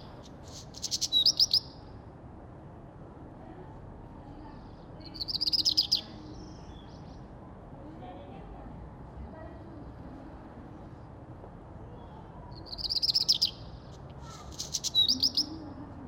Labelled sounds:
Black Redstart (Phoenicurus ochruros)
- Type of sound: song
- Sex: male
- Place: Rozvadiv, Mykolaivs'kyi district, L'vivs'ka oblast, Ukraine
- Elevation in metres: 260
- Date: 2021-05-01 08:30